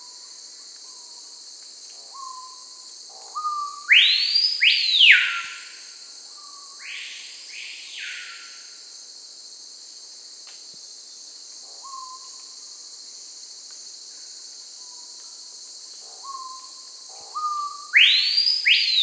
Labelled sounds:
Screaming Piha (Lipaugus vociferans)
- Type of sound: song
- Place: Reserva Natural Palmarí, Rio Javarí, AM, Brazil
- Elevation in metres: 80
- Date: 2018-08-10 08:30